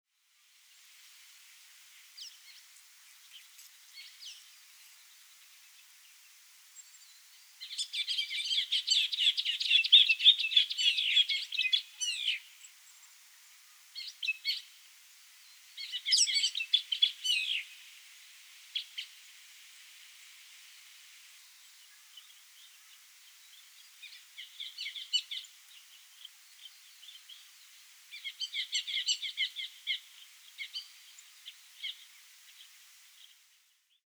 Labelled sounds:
Black Bulbul (Hypsipetes leucocephalus)
- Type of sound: call
- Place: Heilongtan Park, Lijiang, Yunnan, China
- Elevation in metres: 2400
- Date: 2021-07-09 14:00